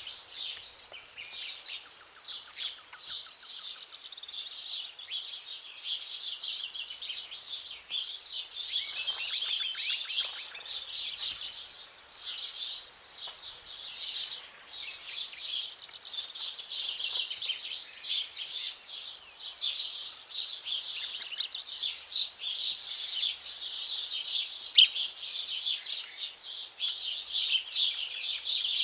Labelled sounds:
House Sparrow (Passer domesticus)